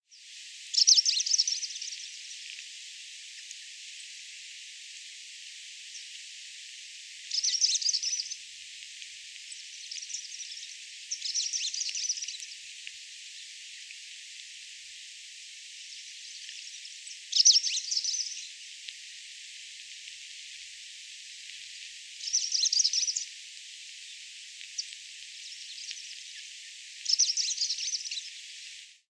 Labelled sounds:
Black-throated Flowerpiercer (Diglossa brunneiventris)
- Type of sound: song
- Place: Bosque Unchog, Huánuco, Peru
- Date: 2008-07-28 17:00
- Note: ID certainty 100%. (Archiv. tape 533 side A track 78 seq. A)